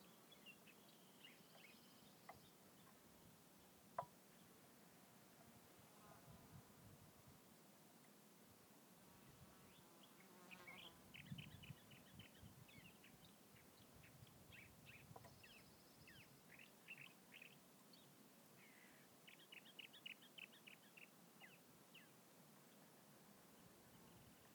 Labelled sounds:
California Thrasher (Toxostoma redivivum)
- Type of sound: song